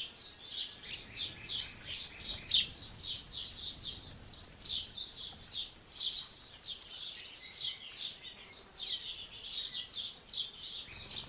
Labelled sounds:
House Sparrow (Passer domesticus)